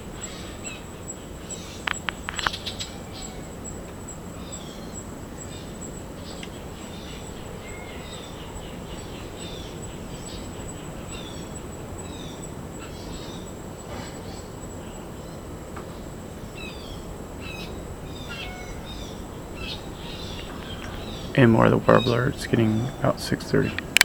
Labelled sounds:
Rimatara Reed Warbler (Acrocephalus rimitarae)